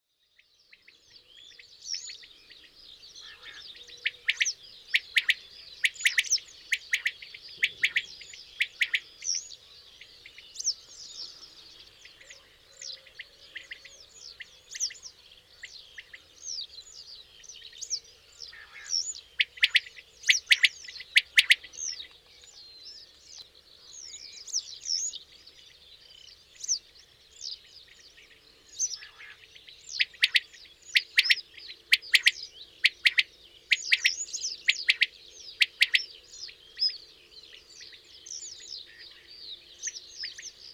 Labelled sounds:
Common Quail (Coturnix coturnix)
- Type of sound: song
- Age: adult
- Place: Klazienaveen, Emmen, Drenthe, Netherlands
- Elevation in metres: 20
- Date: 2022-06-26 5:34